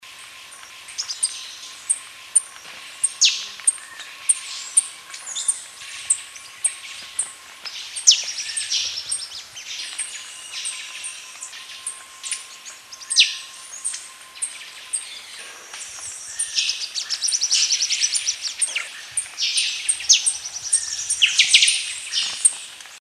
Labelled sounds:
Bay-ringed Tyrannulet (Phylloscartes sylviolus)
- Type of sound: call, song
- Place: Parque do Zizo, Tapiraí, São Paulo, Brazil
- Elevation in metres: 670
- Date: 2007-04-04 8:20